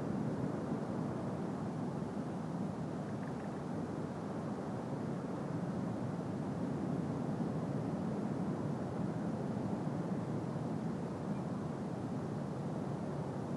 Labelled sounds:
Common Moorhen (Gallinula chloropus)
- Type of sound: nocturnal flight call